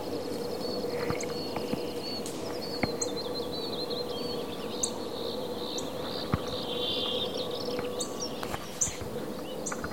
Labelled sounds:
Little Bunting (Emberiza pusilla)
- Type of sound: call
- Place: Labitnangi, Priuralskiy rayon, Yamalo-Nenetskiy, Russian Federation
- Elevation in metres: 10
- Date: 2015-06-03 06:30